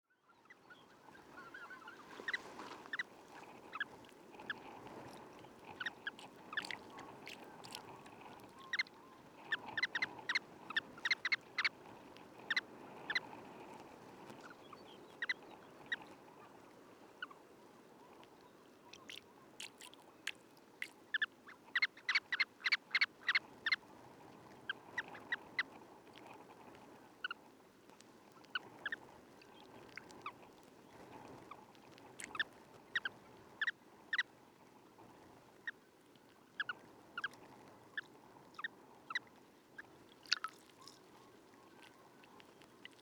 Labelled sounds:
Red Phalarope (Phalaropus fulicarius)
- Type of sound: song
- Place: Barrow, North Slope Borough, Alaska, United States
- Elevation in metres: 0
- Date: 2017-06-13 05:40